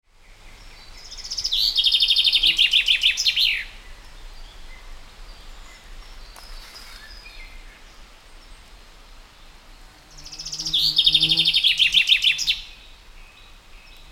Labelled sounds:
Common Chaffinch (Fringilla coelebs)
- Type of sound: song
- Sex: male
- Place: Gmina Dzierzgowo, mławski, mazowieckie, Poland
- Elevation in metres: 180
- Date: 2018-05-25 06:00